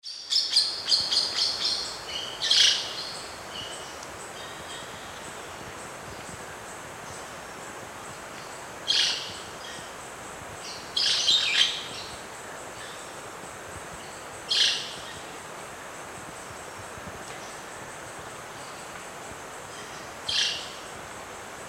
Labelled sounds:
Rose-faced Parrot (Pyrilia pulchra)
- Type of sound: call
- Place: Pichincha: Río Guaycuyacu, Ecuador
- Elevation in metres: 700
- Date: 2004-07-06 09:10
- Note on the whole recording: Group. Humid primary forest